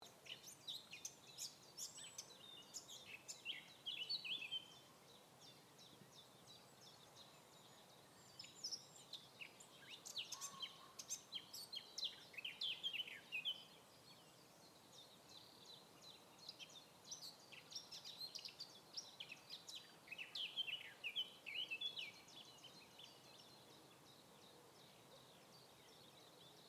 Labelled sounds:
Eurasian Blackcap (Sylvia atricapilla)
- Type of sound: song
- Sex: male
- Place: Rutland, England, United Kingdom
- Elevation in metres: 160
- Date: 2019-03-29 07:55
- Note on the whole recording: Song from male at top of tree along field margin